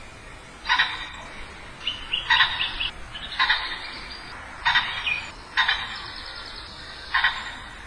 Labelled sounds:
Common Pheasant (Phasianus colchicus)
- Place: Cadzand, Sluis, Zeeland, Netherlands
- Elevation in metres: 0
- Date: 2014-03-02 06:00
- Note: Habitat: large deciduous still leafless trees in rural area in s-w corner of Zeeuws-Vlaanderen, The Netherlands. Canal nearby. Part of dawn chorus. Shortened time between calls. Thanks to Bodo Sonnenburg and Ulf Elman for help with ID